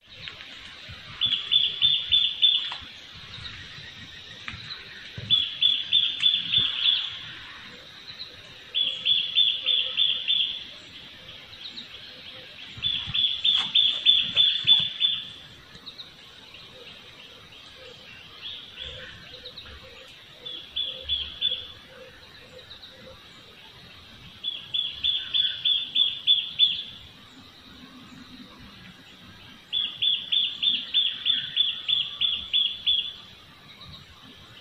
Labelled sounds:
Black-headed Apalis (Apalis melanocephala)
- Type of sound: song
- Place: Chama forest, Meru, Arusha Region, Tanzania
- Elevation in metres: 1300
- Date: 2020-10-22 10:18
- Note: heard on top of a tree